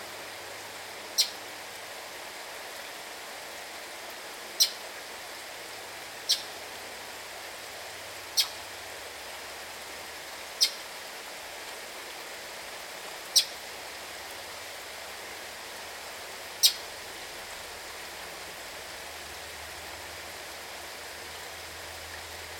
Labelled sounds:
Northern Mockingbird (Mimus polyglottos)
- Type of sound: call
- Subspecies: polyglottos
- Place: Yard, Croton, New York, United States
- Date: 2016-10-27 17:45
- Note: Recorded at close range out my window calling in the rain